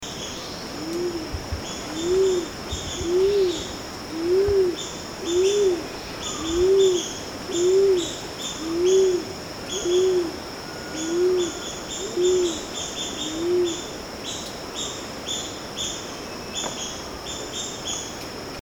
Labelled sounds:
Wallace's Fruit Dove (Ptilinopus wallacii)
- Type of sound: song
- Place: Tanimbar Islands: Site 1 Yamdena, Maluku, Indonesia
- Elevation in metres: 40
- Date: 2012-08-19 09:10